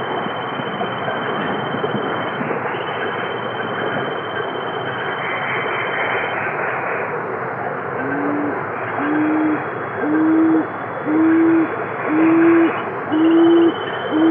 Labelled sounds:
Papuan Frogmouth (Podargus papuensis)
- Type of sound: song